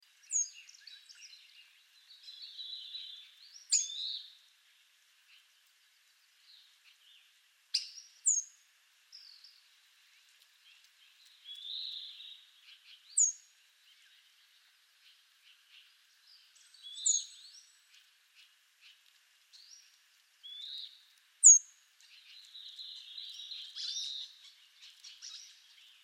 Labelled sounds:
Brown Creeper (Certhia americana)
- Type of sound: call
- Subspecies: albescens
- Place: West Turkey Creek, Chiricahua Mtns, Cochise County, Arizona, United States
- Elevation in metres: 1900
- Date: 2020-07-01 08:13
- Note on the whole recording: foraging fairly high up on an oak trunk